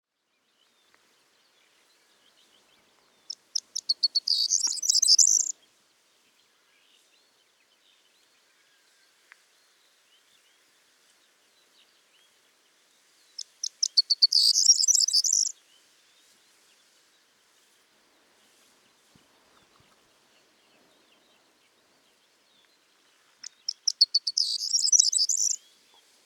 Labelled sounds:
Corn Bunting (Emberiza calandra)
- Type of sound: song
- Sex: male
- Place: Ribe, Esbjerg Municipality, Region of Southern Denmark, Denmark
- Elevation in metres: 0
- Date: 2022-05-21 19:00